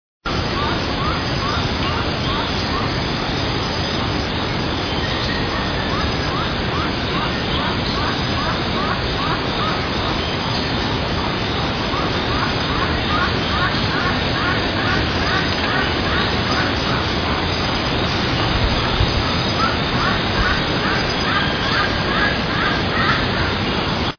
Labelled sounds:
Groove-billed Toucanet (Aulacorhynchus sulcatus)
- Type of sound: song
- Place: Monumento Natural Cerro Maria Lionza, Yaracuy, Venezuela
- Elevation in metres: 700
- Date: 2019-02-10 07:09
- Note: Época de sequía